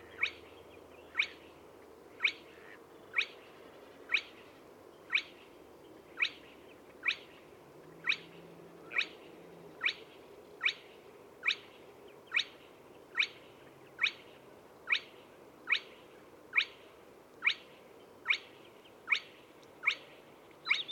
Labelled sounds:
Spotted Crake (Porzana porzana)
- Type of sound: song